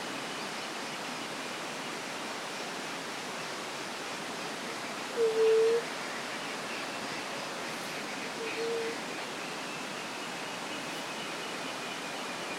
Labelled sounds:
White-tipped Dove (Leptotila verreauxi)